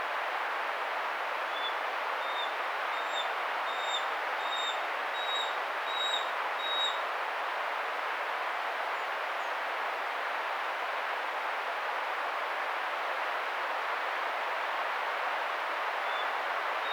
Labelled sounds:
Harris's Hawk (Parabuteo unicinctus)